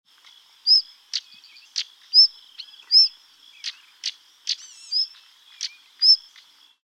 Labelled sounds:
African Stonechat (Saxicola torquatus)
- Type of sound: call
- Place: Plains around Chelinda, Nyika NP, Malawi
- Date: 2017-12-10 16:45